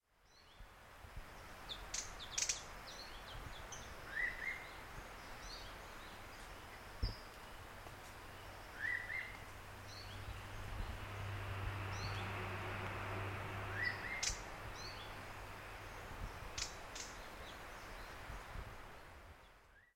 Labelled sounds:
Brown-capped Fantail (Rhipidura diluta)
- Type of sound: call
- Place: Behind Blue Beach, Indonesia
- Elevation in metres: 40
- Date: 2017-07-18 12:30
- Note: Two birds seen well whilst foraging in scrubby secondary forest just behind beach; not actually seen to give this clicking stutter-call (i.e. I didn't have my bins on a bird and actually see it open its bill simultaneously to hearing the call) but sound seemed to emanate from them. In the field, I was confident these calls came from the fantails. However, I cannot find a clear match between this call and any of those already uploaded onto Xeno-canto and no definite match between this call and any transcription in Eaton et al (2016). Brown-throated Sunbird and Tenggara (Rusty-breasted) Whistler were in the same general area (as was Elegant Pitta, as recorded). I welcome any further comments on these calls